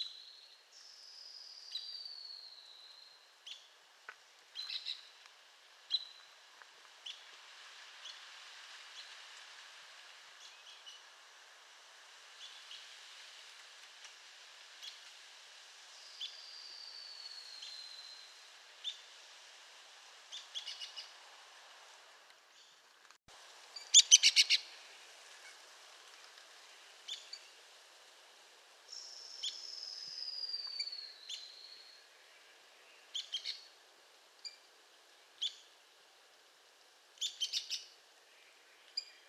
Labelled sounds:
Arizona Woodpecker (Leuconotopicus arizonae)